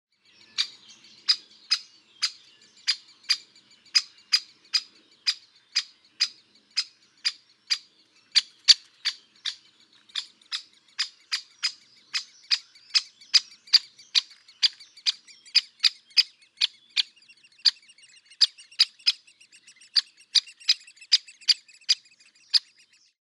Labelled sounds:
Great Spotted Woodpecker (Dendrocopos major)
- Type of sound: call
- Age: adult, juvenile
- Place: Willebroek, Antwerpen, Vlaanderen, Belgium
- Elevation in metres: 0
- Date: 2020-05-17 08:45
- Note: Calls of adult near a nest with begging juveniles audible from within the nest hole. Adult probably alarming because of my presence